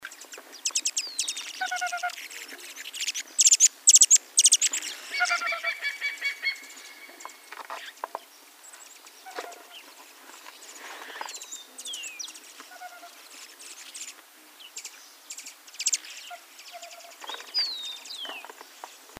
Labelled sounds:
Purple-collared Woodstar (Myrtis fanny)
- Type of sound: call
- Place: Lomas de Lachay, Lima, Peru
- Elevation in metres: 150
- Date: 2010-01-22 10:55